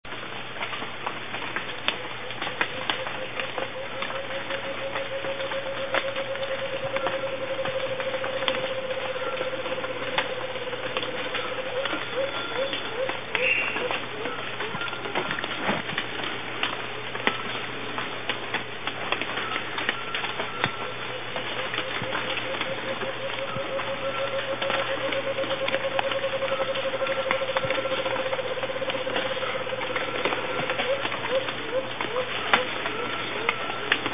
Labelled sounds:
Striated Antthrush (Chamaeza nobilis)
- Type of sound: song
- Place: La Selva Lodge, Sucumbios/Napo, Ecuador
- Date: 1996-07-12